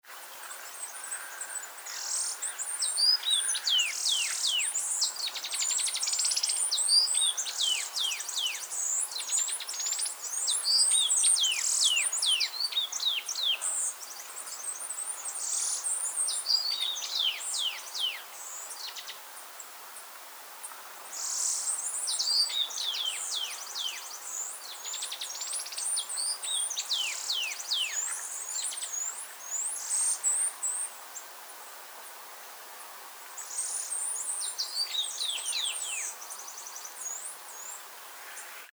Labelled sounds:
Pale-naped Brushfinch (Atlapetes pallidinucha)
- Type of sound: song
- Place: Parque Natural Los Nevados, Colombia
- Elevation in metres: 3700
- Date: 2017-02-11 07:44